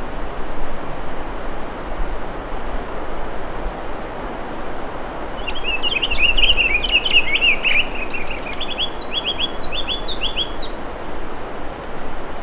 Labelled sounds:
Pine Grosbeak (Pinicola enucleator)
- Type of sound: song